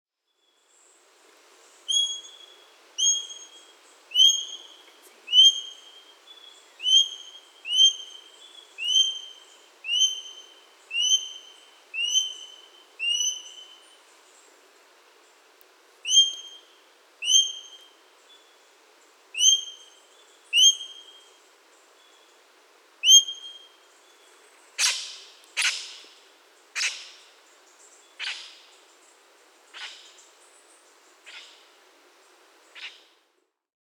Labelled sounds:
Australian King Parrot (Alisterus scapularis)
- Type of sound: call, song
- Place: Mummel Gulf National Park, New South Wales, Australia
- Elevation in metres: 1200
- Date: 2020-06-25 08:00